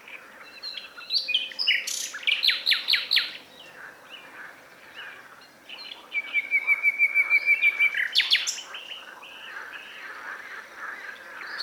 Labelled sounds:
Common Nightingale (Luscinia megarhynchos)
- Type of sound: song